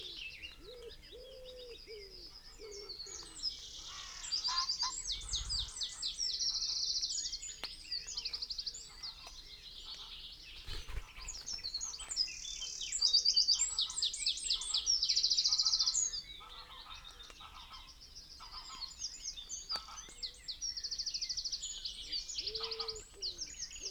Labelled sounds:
Greylag Goose (Anser anser)
- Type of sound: call, flight call
- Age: adult
- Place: Ryedale District, (near West Lutton), North Yorkshire, England, United Kingdom
- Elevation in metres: 100
- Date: 2020-05-04 05:14
- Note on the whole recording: Blackcap song ... pre-amped mics in a SASS on tripod to Olympus LS 14 ... not filtered ... background noise ... taken from extended recording ... moisture falling from branches